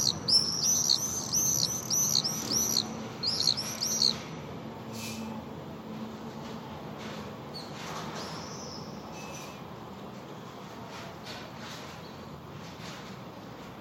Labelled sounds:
Common Swift (Apus apus)
- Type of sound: duet